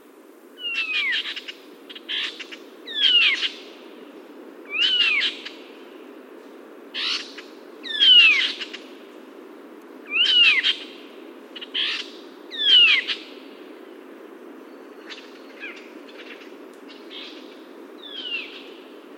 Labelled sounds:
Black-bellied Cuckooshrike (Edolisoma montanum)
- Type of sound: call
- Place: Near Yabogema, Ibele trail, Papua, Indonesia
- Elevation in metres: 2700
- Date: 2017-10-03 09:30